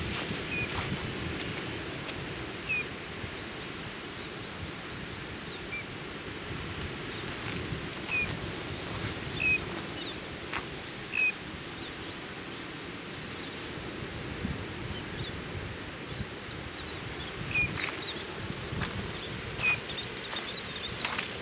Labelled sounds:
Piping Plover (Charadrius melodus)
- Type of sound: call
- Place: Little Compton, Newport County, Rhode Island, United States
- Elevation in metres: 0
- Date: 2015-06-12 19:50